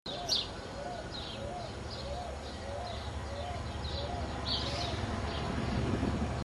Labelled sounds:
Picui Ground Dove (Columbina picui)
- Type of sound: song
- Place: Minas, Uruguay
- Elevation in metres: 00
- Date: 2006-10-12 8:05